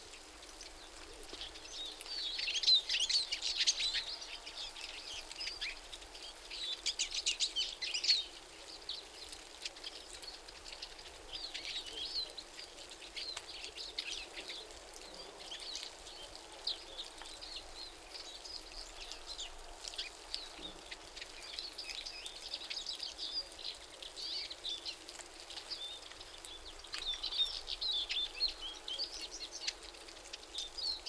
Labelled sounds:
Eurasian Siskin (Spinus spinus)